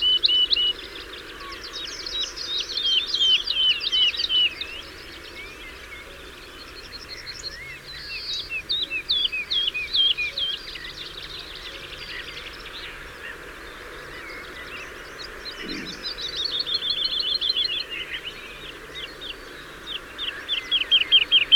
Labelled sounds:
Woodlark (Lullula arborea)
- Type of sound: song